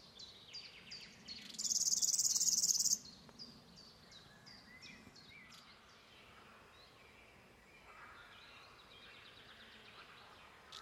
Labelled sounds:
River Warbler (Locustella fluviatilis)
- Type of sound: song